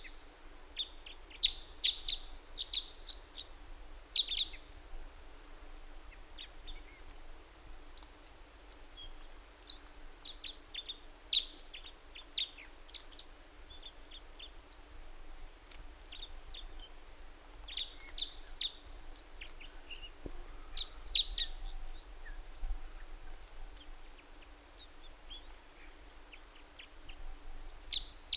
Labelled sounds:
Red Crossbill (Loxia curvirostra)